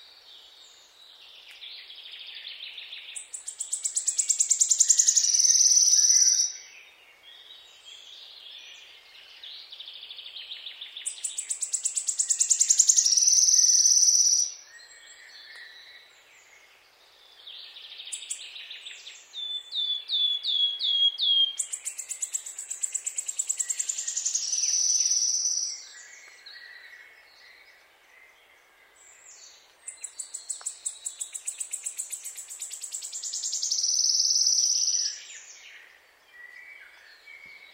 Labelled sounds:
Wood Warbler (Phylloscopus sibilatrix)
- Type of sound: song